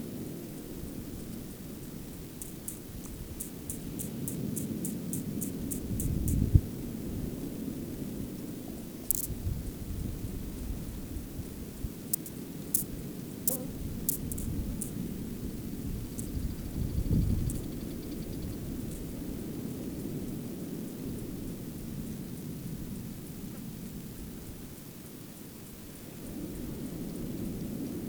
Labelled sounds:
Ochrilidia socotrae
- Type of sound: calling song